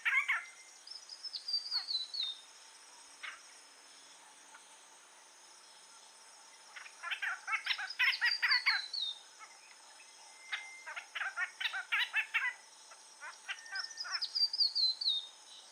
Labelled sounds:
Swamp Palm Bulbul (Thescelocichla leucopleura)
- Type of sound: song